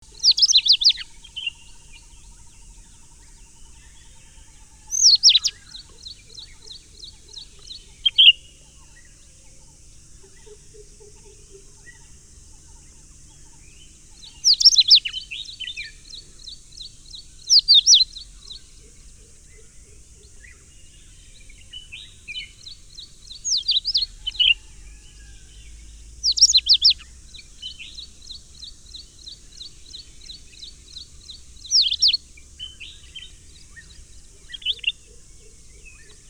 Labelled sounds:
Indian Robin (Copsychus fulicatus)
- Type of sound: song
- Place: Bondla Wildlife Sanctuary, North Goa, Goa, India
- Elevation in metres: 320
- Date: 2010-05-01 09:45